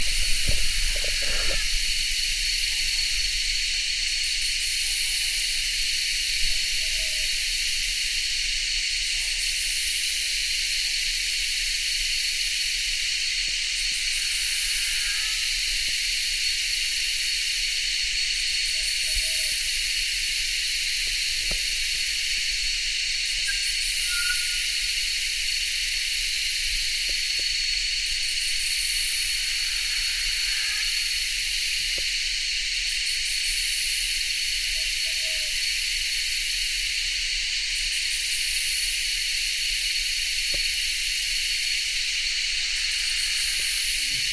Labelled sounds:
Bornean Black Magpie (Platysmurus aterrimus)
- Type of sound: call, song
- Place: Planted Forests Zone, Wildlife Buffer, Sarawak, Malaysia
- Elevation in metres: 60
- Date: 2011-03-20 16:00